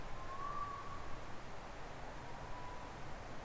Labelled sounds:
Tawny Owl (Strix aluco)
- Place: Stainach-Pürgg (near Stambach), Liezen, Steiermark, Austria
- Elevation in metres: 700
- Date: 2022-04-17 22:00
- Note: Is this sound from a bird or another animal. I recorded tawny owl (Strix aluco) and eagle owl (Bubo bubo) while recording at this location on the same night. But I don't dare assign this tone to either of these two types